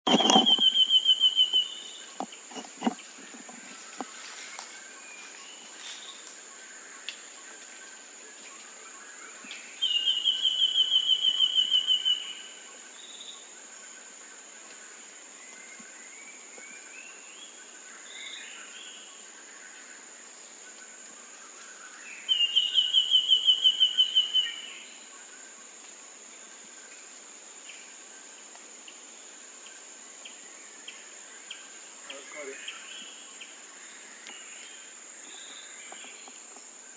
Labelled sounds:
Yellow-throated Cuckoo (Chrysococcyx flavigularis)
- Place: Serra Ambuila, Uíge Province, Angola
- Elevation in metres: 550
- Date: 2011-10-08 10:00
- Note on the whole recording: First record of Yellow-throated Cuckoo for Angola. Associated with the following publication: Mills MSL, Vaz Pinto P, Palmeirim JM. 2013. First records for Angola of Yellow-throated Cuckoo Chrysococcyx flavigularis, South African Cliff Swallow Petrochelidon spilodera and Red-tailed Leaflove Phyllastrephus scandens. Bulletin of the African Bird Club 20: 200–204